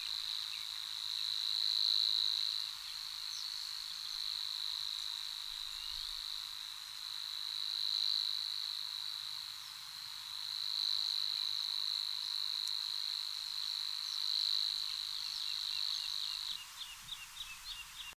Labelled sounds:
Savi's Warbler (Locustella luscinioides)
- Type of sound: song